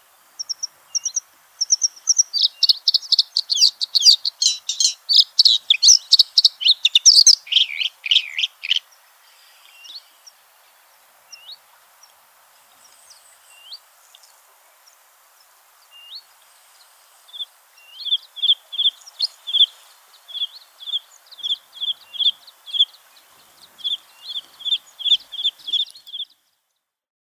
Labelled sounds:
Bluethroat (Luscinia svecica)
- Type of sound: song